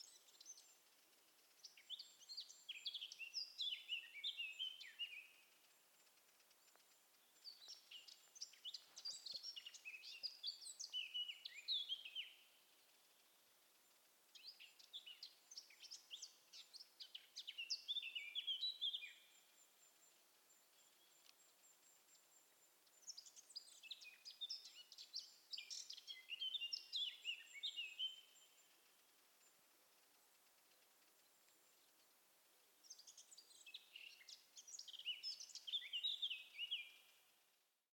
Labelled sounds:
Eurasian Blackcap (Sylvia atricapilla)
- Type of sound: song